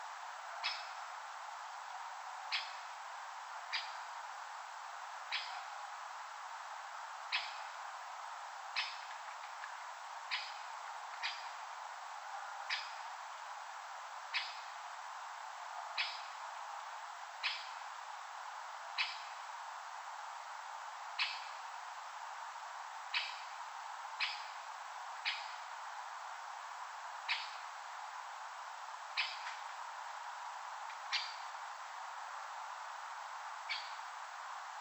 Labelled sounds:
Great Spotted Woodpecker (Dendrocopos major)
- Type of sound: alarm call